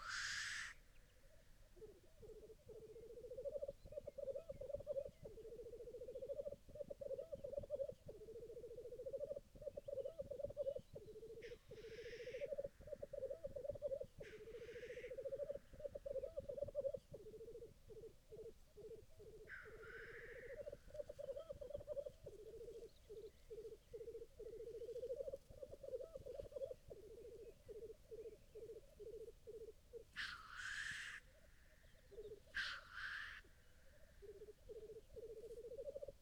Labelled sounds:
Black Grouse (Lyrurus tetrix)